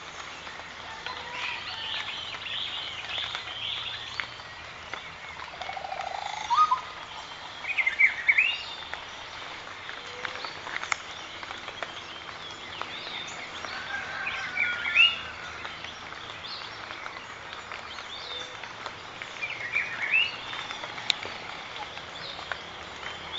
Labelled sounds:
Rufous-browed Peppershrike (Cyclarhis gujanensis)
- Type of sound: song